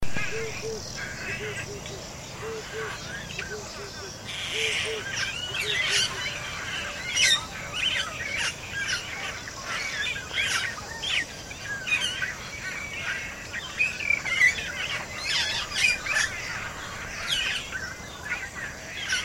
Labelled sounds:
Splendid Starling (Lamprotornis splendidus)
- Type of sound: call, song
- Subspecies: splendidus
- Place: Lake Victoria Serena Resort, Kyadondo, Mpigi, Central Region, Uganda
- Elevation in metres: 1200
- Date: 2012-12-17 18:30
- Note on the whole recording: Flock of more than 40 birds roosting in 4 tree about 250 m from the Lake Victoria shore